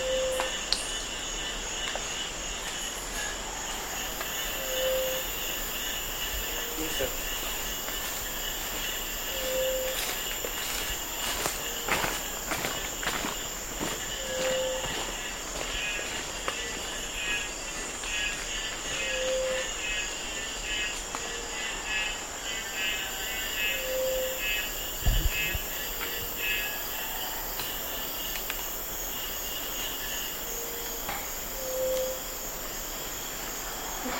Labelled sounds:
Grey-fronted Dove (Leptotila rufaxilla)
- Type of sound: song